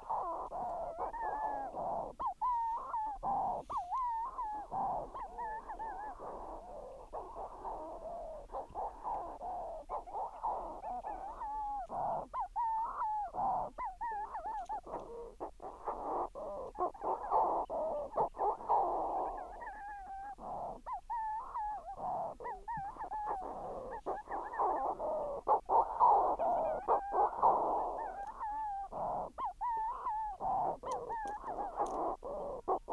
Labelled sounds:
Manx Shearwater (Puffinus puffinus)
- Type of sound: call